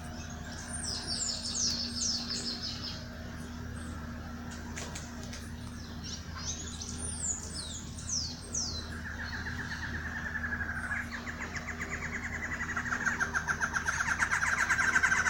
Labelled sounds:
Barred Antshrike (Thamnophilus doliatus)
- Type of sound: song